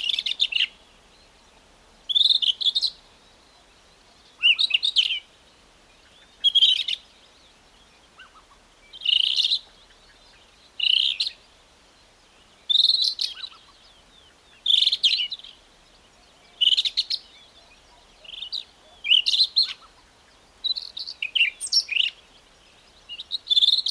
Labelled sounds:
Rufous-tailed Scrub Robin (Cercotrichas galactotes)
- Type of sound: song